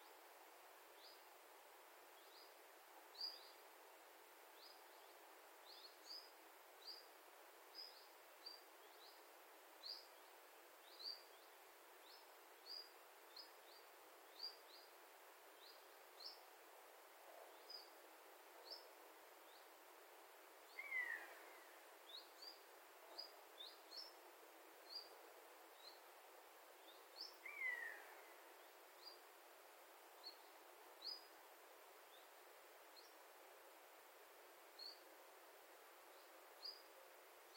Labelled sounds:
Common Chiffchaff (Phylloscopus collybita)
- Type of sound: call